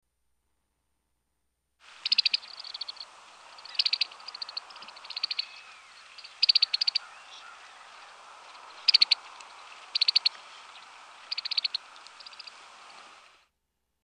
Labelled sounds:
Smith's Longspur (Calcarius pictus)
- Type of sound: flight call
- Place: Bartlesville, Oklahoma, United States
- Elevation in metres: 250
- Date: 2002-11-22